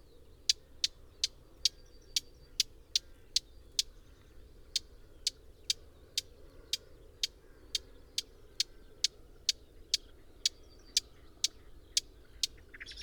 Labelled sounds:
Lesser Whitethroat (Curruca curruca)
- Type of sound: call